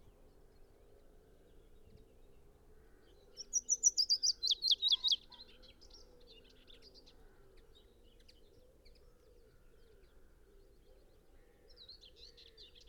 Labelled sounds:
Willow Warbler (Phylloscopus trochilus)
- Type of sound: song